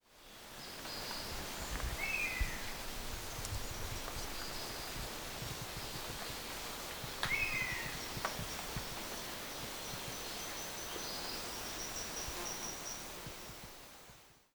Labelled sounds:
Barred Hawk (Morphnarchus princeps)
- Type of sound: flight call
- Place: Reserva Natural río Ñambí, Vereda el Barro, Altaquer, Barbacoas, Nariño., Colombia
- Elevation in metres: 1350
- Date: 2014-01-26 13:37
- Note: Distance: 100 m to mic. ID accurancy: 95%. Habitat: Low montane rain forest. Code: NAMBI _1433. TASCAM DR 100 MKII with Sennheiser ME 66